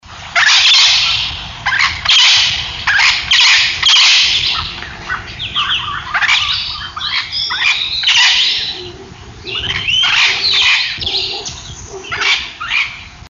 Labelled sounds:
Bronze-winged Parrot (Pionus chalcopterus)
- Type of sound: flight call
- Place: Peru Campo Verde, Peru
- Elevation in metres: 800
- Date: 2007-12-14 10:00